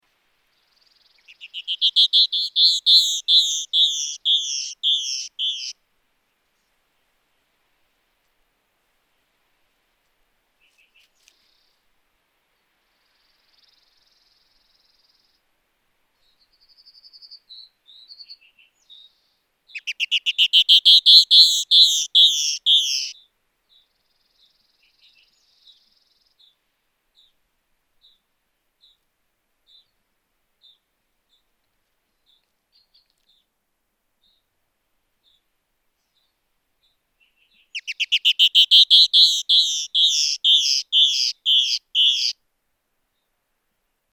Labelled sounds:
Canyon Wren (Catherpes mexicanus)
- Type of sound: female song
- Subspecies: conspersus
- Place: Tommy's Draw, Rio Blanco Co., Colorado, United States
- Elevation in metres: 2050
- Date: 2012-05-27 09:00
- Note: response to playback; song from the female of the pair in XC102223, singing from the top of a large boulder